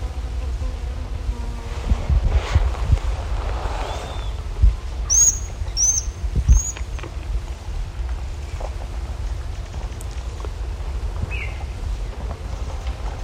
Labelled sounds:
Ecuadorian Piculet (Picumnus sclateri)